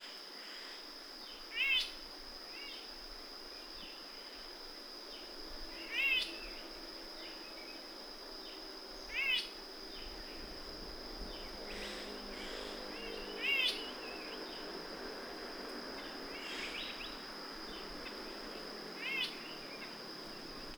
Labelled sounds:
Grey-eyed Bulbul (Iole propinqua)
- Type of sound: call
- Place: Mae Surin Waterfall NP, Mae Hong Son, Thailand
- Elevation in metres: 1100
- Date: 2018-11-21 11:33